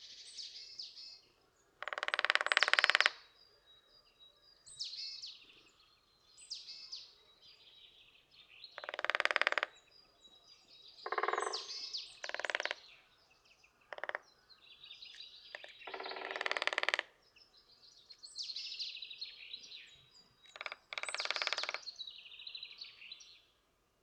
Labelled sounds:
Lesser Spotted Woodpecker (Dryobates minor)
- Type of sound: drumming